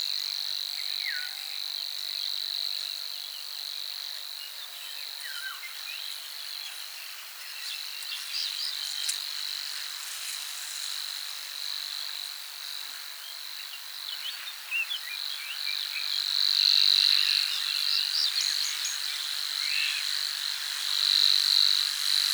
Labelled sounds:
Savi's Warbler (Locustella luscinioides)
- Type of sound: song